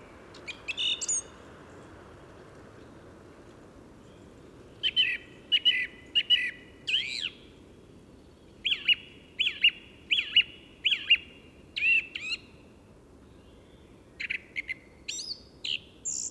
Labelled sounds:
Song Thrush (Turdus philomelos)
- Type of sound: song